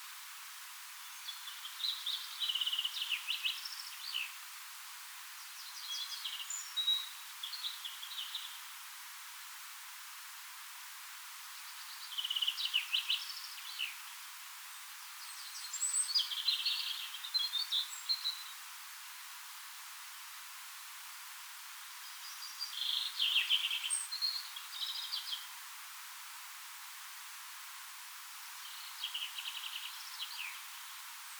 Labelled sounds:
Common Chaffinch (Fringilla coelebs)
- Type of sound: song